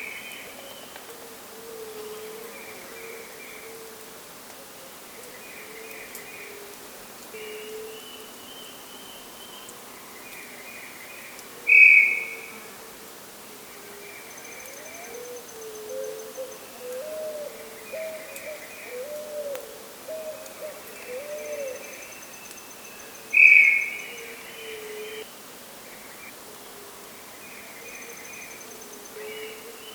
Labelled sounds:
Brown Tinamou (Crypturellus obsoletus)
- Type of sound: call